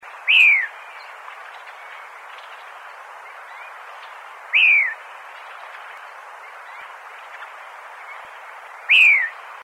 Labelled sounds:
Chilean Elaenia (Elaenia chilensis)
- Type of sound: call
- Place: Alarachi, Tarija, Bolivia
- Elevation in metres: 1850
- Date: 2004-05-09 6:30